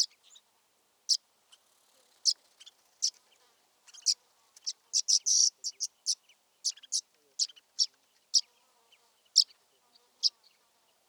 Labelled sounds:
Snow Bunting (Plectrophenax nivalis)